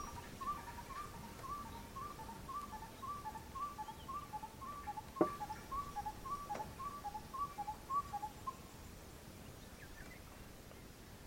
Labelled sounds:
Black-collared Barbet (Lybius torquatus)
- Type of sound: duet, song
- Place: Palabana, Chongwe District, Zambia
- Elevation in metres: 1200
- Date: 2014-11-11 12:30